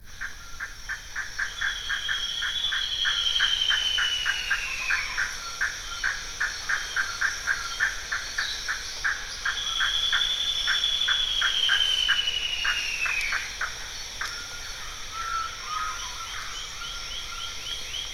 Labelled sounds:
Bamboo Foliage-gleaner (Anabazenops dorsalis)
- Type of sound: song
- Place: Rio Cristalino Jungle Lodge, Mato Grosso, Brazil
- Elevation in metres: 200
- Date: 2005-07-22 08:00
- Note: ID certainty 90%. (Archiv. tape 372 side B track 52 seq. A)